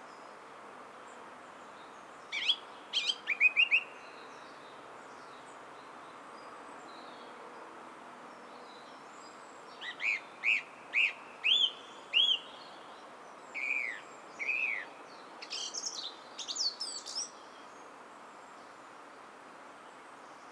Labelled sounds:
Song Thrush (Turdus philomelos)
- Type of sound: song